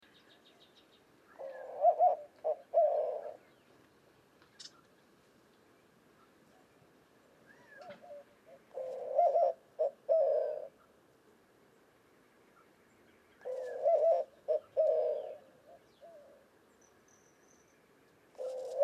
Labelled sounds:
White-winged Dove (Zenaida asiatica)
- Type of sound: call, song, courting song and call
- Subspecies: mearnsi
- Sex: male
- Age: adult
- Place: Portal, Arizona, United States
- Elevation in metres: 1400
- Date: 2020-04-16 10:28
- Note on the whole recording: 5 m on a dead limb inside the canopy of a live elm tree; with each song it leaned forward, raised both wings, and spread its tail; at the end, it flew off at 2:30 to leafless mesquites, was joined by another bird, there was a soft, wheezing call after 2:41, and then both birds flew off, one following the other, and went around a corner and out of sight; there were songs/calls from another bird in the distance, not sure if it is countersinging or answering; seems like a flattened version of "who cooks for you?" given without insertion of the long song in this context of courtship display